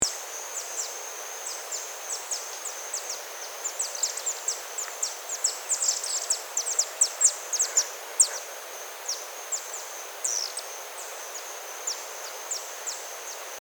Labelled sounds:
Band-rumped Swift (Chaetura spinicaudus)
- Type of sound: call
- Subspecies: spinicaudus
- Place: 5km west of San Isidro, Bolivar, Venezuela
- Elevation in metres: 170
- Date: 2008-07-10 09:10